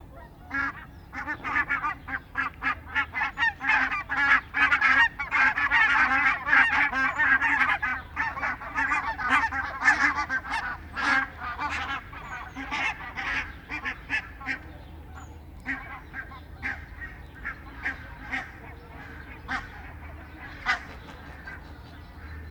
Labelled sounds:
Barnacle Goose (Branta leucopsis)
- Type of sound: flight call
- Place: Caerlaverock WWT, Dumfries and Galloway, Scotland, United Kingdom
- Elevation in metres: 10
- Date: 2017-12-11 08:00